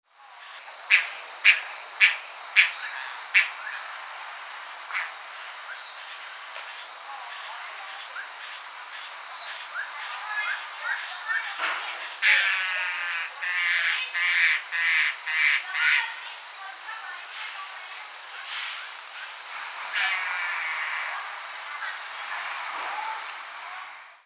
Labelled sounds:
Black-and-red Broadbill (Cymbirhynchus macrorhynchos)
- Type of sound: call, song
- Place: Khao Nor Chu Chi, Krabi, Thailand
- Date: 2009-04-06